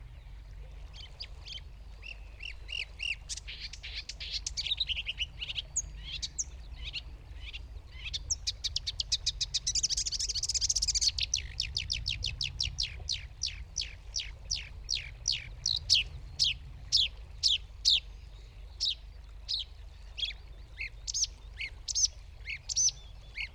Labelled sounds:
Marsh Warbler (Acrocephalus palustris)
- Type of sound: song
- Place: Össby, Öland, Sweden
- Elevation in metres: 0
- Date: 2018-06-13 05:52
- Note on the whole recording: SNR 54dB(ISO/ITU). Obs på Artportalen